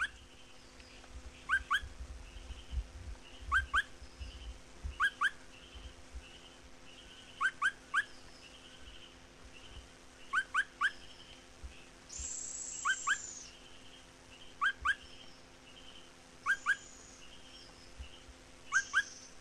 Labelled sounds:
White-browed Hemispingus (Kleinothraupis auricularis)